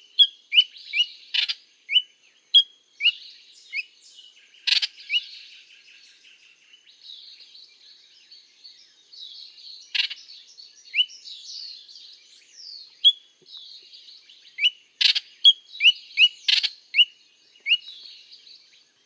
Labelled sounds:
Streak-backed Oriole (Icterus pustulatus)
- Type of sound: dawn song